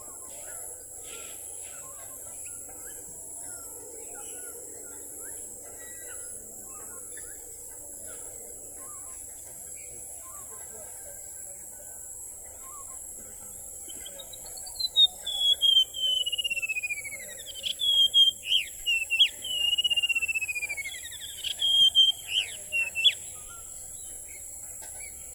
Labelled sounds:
White-throated Gerygone (Gerygone olivacea)
- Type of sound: song